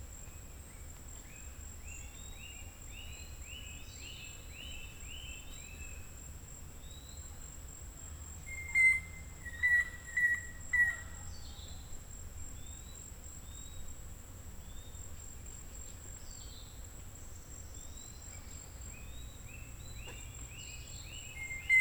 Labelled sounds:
Black-faced Antthrush (Formicarius analis)
- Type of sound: song